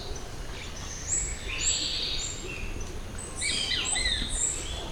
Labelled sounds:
Lafresnaye's Piculet (Picumnus lafresnayi)
- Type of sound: song
- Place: Iranduba, Amazonas, Brazil
- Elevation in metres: 20
- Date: 2016-07-24 07:30